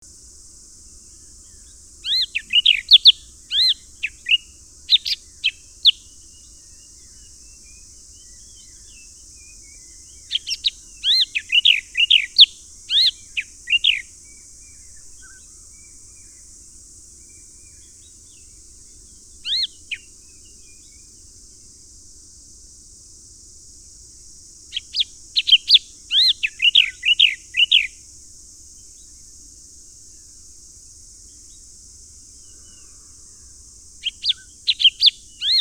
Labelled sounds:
Golden-fronted Leafbird (Chloropsis aurifrons)
- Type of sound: call
- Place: Paikul Village, Melauli, Goa, India
- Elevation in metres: 100
- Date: 2010-05-07 10:00